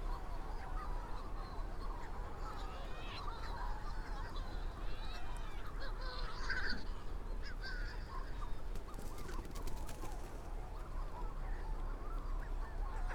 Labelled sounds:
Manx Shearwater (Puffinus puffinus)
- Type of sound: call